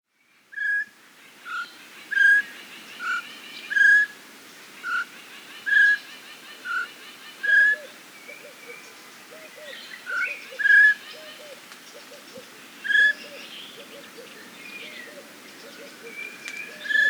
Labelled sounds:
Red-capped Robin-Chat (Cossypha natalensis)
- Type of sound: song
- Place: Umlalazi NR, Mtunzini, KwaZulu-Natal, South Africa
- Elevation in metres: 20
- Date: 2016-04-10 07:30